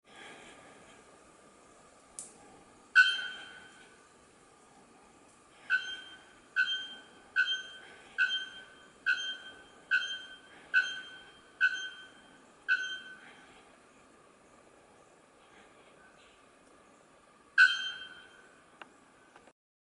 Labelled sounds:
Bare-throated Bellbird (Procnias nudicollis)
- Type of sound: song
- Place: São Francisco de Paula, Rio Grande do Sul, Brazil
- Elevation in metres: 900
- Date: 2016-12-11 14:00